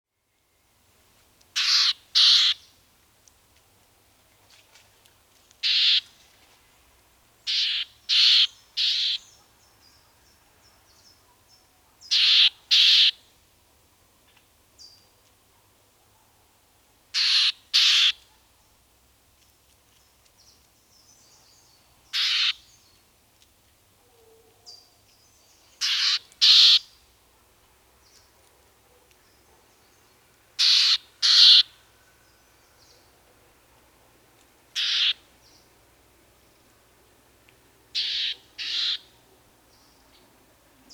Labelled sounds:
Algerian Nuthatch (Sitta ledanti)
- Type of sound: call
- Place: Djimla, Jijel Province, Algeria
- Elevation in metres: 550
- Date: 2018-12-20 10:50
- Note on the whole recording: Calls from a male bird moving very high in tall oaks. Individual #5 recorded that morning